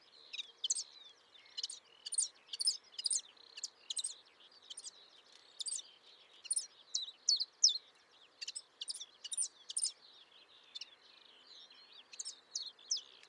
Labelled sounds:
Common Chiffchaff (Phylloscopus collybita)
- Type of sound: fluttering call
- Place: Villepreux, Yvelines, Île-de-France, France
- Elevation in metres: 80
- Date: 2020-03-17 07:00